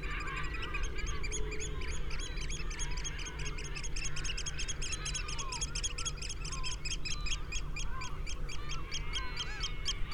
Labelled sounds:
Eurasian Oystercatcher (Haematopus ostralegus)